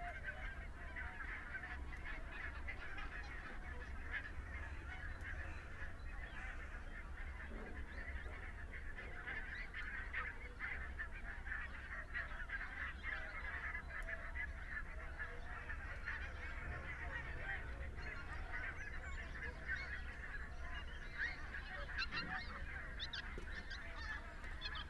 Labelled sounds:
Barnacle Goose (Branta leucopsis)